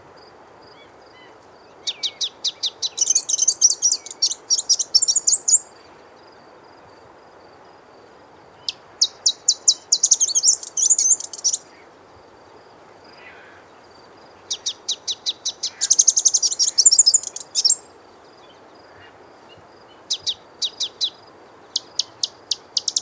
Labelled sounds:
Beautiful Sunbird (Cinnyris pulchellus)
- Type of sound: song
- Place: Caio, Cacheu, Guinea-Bissau
- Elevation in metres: 0
- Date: 2020-01-18 07:33